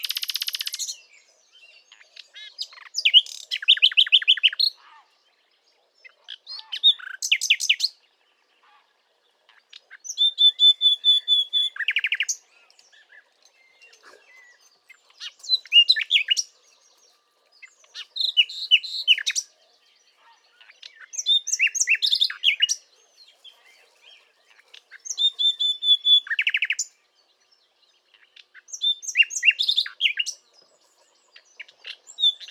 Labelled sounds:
Common Nightingale (Luscinia megarhynchos)
- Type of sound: song